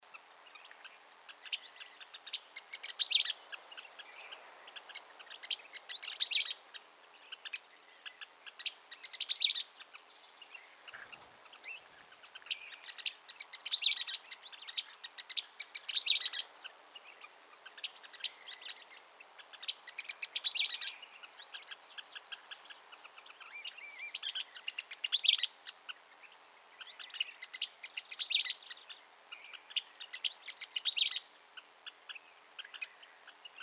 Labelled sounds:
Western Kingbird (Tyrannus verticalis)
- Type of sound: dawn song
- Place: Portal, Arizona, United States
- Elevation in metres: 1400
- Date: 2011-06-25 04:50